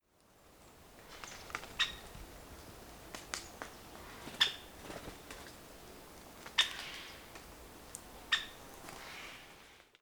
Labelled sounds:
Great Spotted Woodpecker (Dendrocopos major)
- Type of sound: call
- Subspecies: numidus
- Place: Ain Soltane, Ghardimaou, Jendouba, Tunisia
- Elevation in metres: 900
- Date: 2015-11-13 08:45